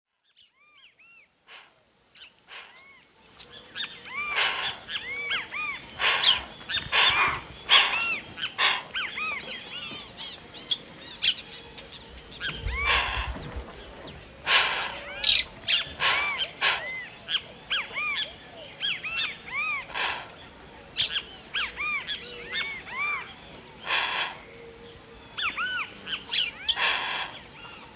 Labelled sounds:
Hoatzin (Opisthocomus hoazin)
- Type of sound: call
- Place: Hato La Fe, Venezuela
- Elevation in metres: 150